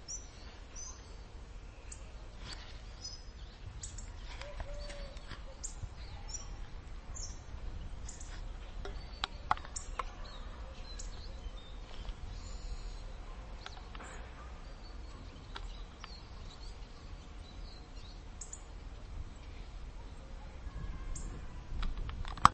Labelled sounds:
Hawfinch (Coccothraustes coccothraustes)
- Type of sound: call